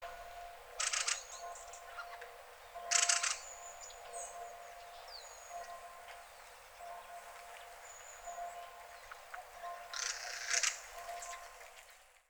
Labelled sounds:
Mistle Thrush (Turdus viscivorus)
- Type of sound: alarm call
- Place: Gmina Iłowo-Osada (near Iłowo-Osada), Działdowo County, Warmian-Masurian Voivodeship, Poland
- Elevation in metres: 140
- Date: 2013-11-24 09:00